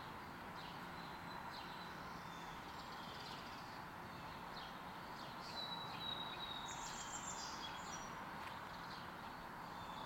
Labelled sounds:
Song Sparrow (Melospiza melodia)
- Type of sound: song